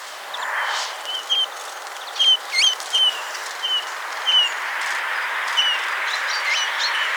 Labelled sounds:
Eurasian Bullfinch (Pyrrhula pyrrhula)
- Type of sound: call, flight call
- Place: Les Bréviaires, Yvelines, Île-de-France, France
- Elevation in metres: 170
- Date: 2019-08-03 06:30